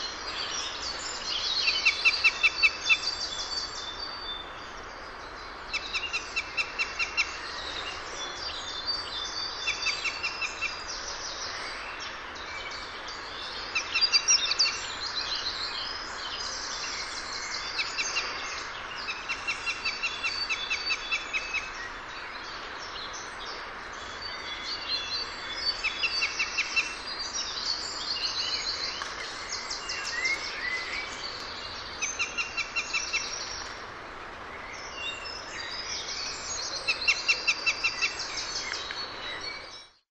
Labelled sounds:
Northern Goshawk (Accipiter gentilis)
- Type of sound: call